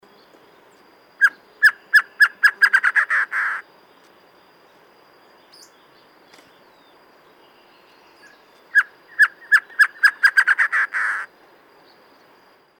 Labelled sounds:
Silvery-cheeked Antshrike (Sakesphorus cristatus)
- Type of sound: song
- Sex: male
- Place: Palmeiras, Chapada Diamantina, Bahia., Brazil
- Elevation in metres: 750
- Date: 2004-03-28 07:33
- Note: woodland in caatinga